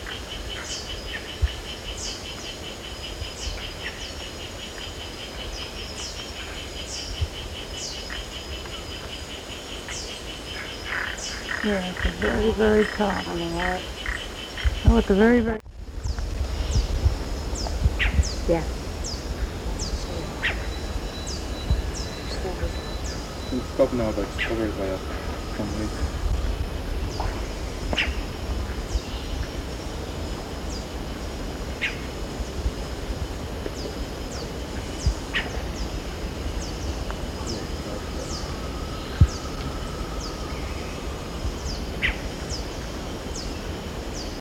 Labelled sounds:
Black-tipped Cotinga (Carpodectes hopkei)
- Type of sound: call